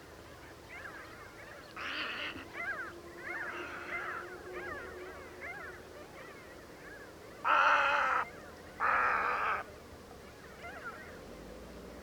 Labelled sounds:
Little Egret (Egretta garzetta)
- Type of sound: call, flight call
- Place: Camargue Natural Regional Park (near Arles), Bouches-du-Rhône, Provence-Alpes-Côte d'Azur, France
- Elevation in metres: 0
- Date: 2021-03-28 12:30